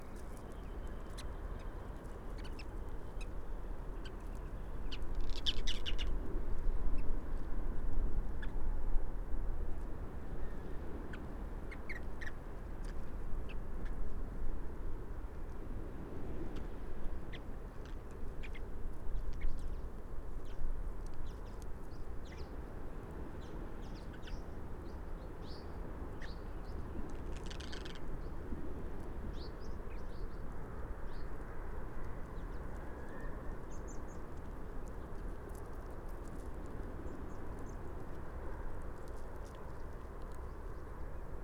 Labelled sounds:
Ruddy Turnstone (Arenaria interpres)
- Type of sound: call
- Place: Amble, Northumberland, England, United Kingdom
- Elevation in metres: 0
- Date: 2016-11-15 07:49